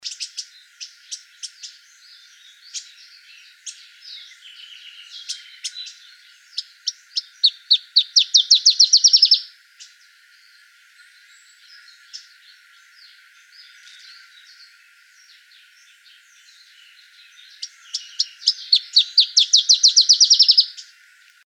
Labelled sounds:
Black-crested Warbler (Myiothlypis nigrocristata)
- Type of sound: song
- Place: Bogotá, Cerro de Monserrate, Colombia
- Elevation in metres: 3200
- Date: 2021-12-24 07:00